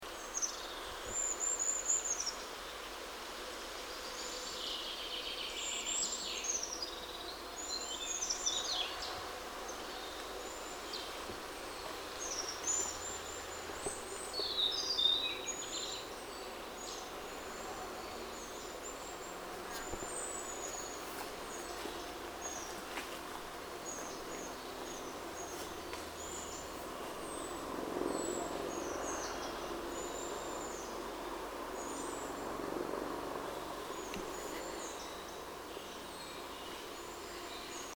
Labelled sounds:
European Crested Tit (Lophophanes cristatus)
- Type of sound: fledglings
- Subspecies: mitratus
- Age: nestling
- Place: Rez. Jabłona, Poland
- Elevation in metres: 90
- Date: 2011-06-11 17:00
- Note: Fledglings attended by parents